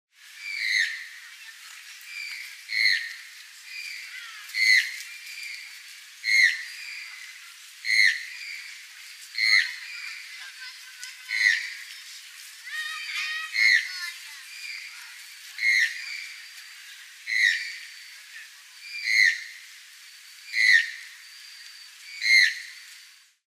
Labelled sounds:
Channel-billed Toucan (Ramphastos vitellinus)
- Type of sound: Call
- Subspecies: ariel
- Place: Jardim Botânico de Rio de Janeiro/Rio de Janeiro/Brasil, Brazil
- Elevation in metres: 26
- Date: 2012-09-02 12:25